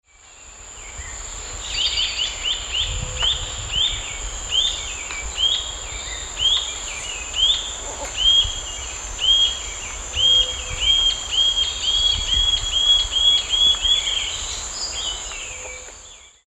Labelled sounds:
Rufous-tailed Jacamar (Galbula ruficauda)
- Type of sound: song
- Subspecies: melanogenia
- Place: Esmeraldas: Playa de Oro, village and vicinity, Río Santiago, Ecuador
- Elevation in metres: 60